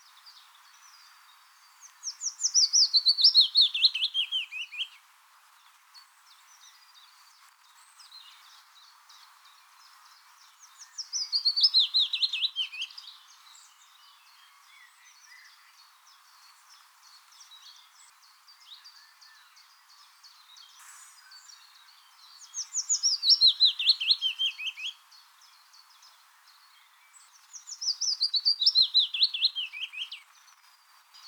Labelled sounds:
Willow Warbler (Phylloscopus trochilus)
- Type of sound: song
- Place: Westbroek, De Bilt, Utrecht, Netherlands
- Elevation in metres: 0
- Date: 2014-04-06 16:12